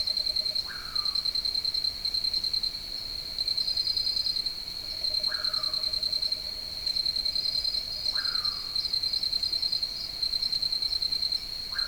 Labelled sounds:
Ocellated Poorwill (Nyctiphrynus ocellatus)
- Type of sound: song